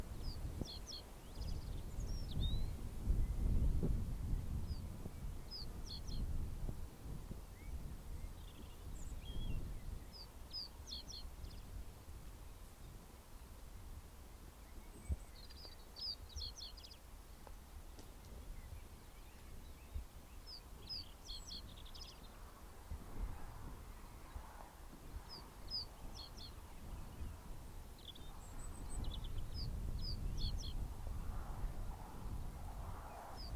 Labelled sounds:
Common Reed Bunting (Emberiza schoeniclus)
- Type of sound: song
- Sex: male
- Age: adult
- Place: Arrondissement de Morlaix (near Commana), Finistere, Brittany, France
- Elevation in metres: 320
- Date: 2022-05-14 12:36
- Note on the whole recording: A singing male in a moor habitat